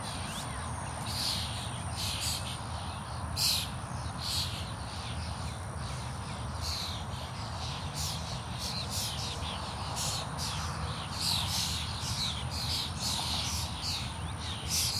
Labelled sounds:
Common Starling (Sturnus vulgaris)
- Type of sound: begging call
- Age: juvenile
- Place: 6 (near Bossier City), Bossier Parish, Louisiana, United States
- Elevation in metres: 50
- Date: 2015-05-18 18:24
- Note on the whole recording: Large grp of 30 or more loosely spread juv European Starling, begging and being attended to by 6 or so adults. A typical sight and sound just about any day and semi-open place between mid April and early summer here. Habitat- thick tree-lined fencerow surrounded by cattle pasture